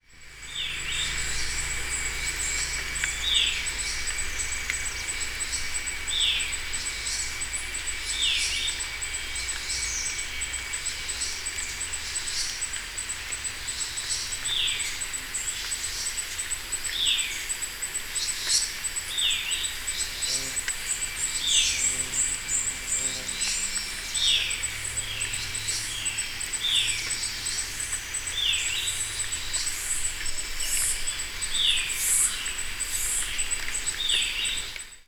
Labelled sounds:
Euler's Flycatcher (Lathrotriccus euleri)
- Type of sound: song
- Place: Wild Sumaco Lodge, Cantón Archidona, Napo, Ecuador
- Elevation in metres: 1500
- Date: 2024-03-07 06:21